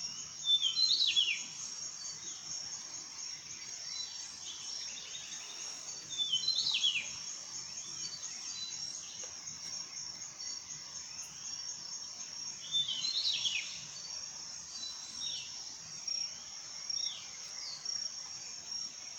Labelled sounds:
Rufous-breasted Wren (Pheugopedius rutilus)
- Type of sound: song